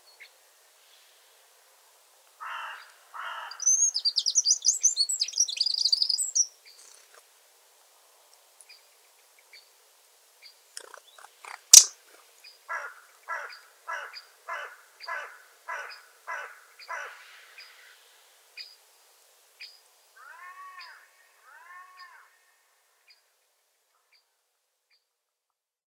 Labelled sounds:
Eurasian Wren (Troglodytes troglodytes)